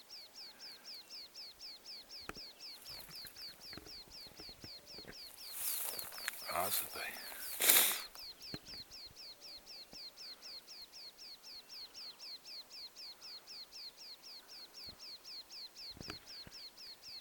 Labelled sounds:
Rufous-eared Warbler (Malcorus pectoralis)
- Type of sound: call